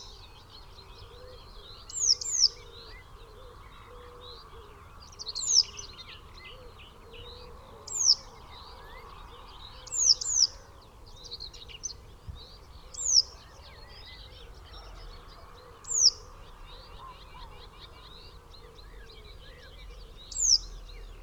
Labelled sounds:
Western Yellow Wagtail (Motacilla flava)
- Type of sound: call